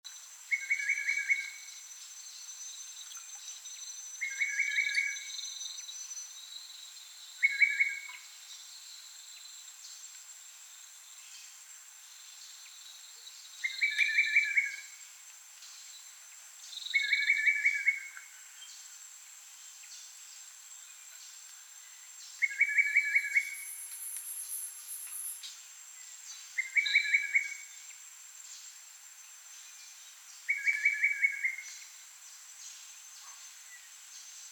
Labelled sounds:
Bright-rumped Attila (Attila spadiceus)
- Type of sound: vesper calling
- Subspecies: spadiceus
- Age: adult
- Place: Sadiri Lodge, Bolivia
- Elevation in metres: 900
- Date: 2023-11-05 18:16
- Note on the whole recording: not seen; vesper vocalizing from inside intact hill forest